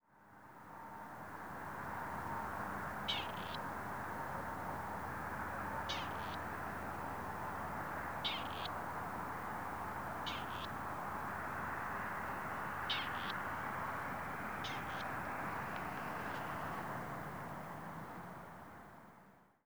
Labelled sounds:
Grey Partridge (Perdix perdix)
- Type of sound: song
- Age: adult
- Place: Ludwigsburg (near Markgröningen), Stuttgart, Baden-Württemberg, Germany
- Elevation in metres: 320
- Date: 2023-03-03 18:56
- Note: Schönbühlhof: Feldflur 1 Re-BW-238 / SNW_22 (MsB-Re). Volume +30 dB. Recording set Monitoring seltener Brutvögel - Rebhuhn Perdix perdix